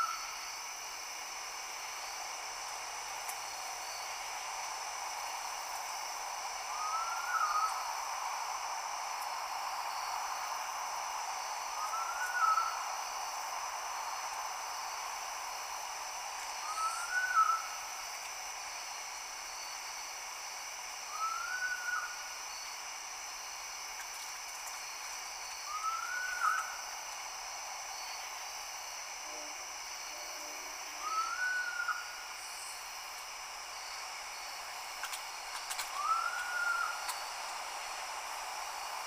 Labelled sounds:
Eastern Screech Owl (Megascops asio)
- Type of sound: call